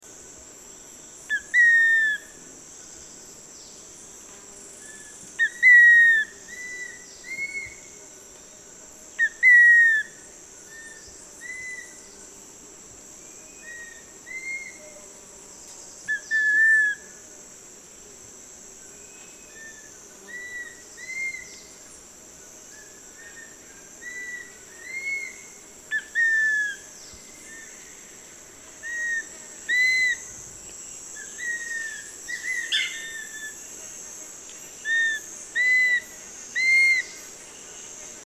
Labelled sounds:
Cinnamon Attila (Attila cinnamomeus)
- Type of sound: call, song
- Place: Mana, Acarouany river, French Guiana
- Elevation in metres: 5
- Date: 2007-04-28
- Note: natural recording ; two birds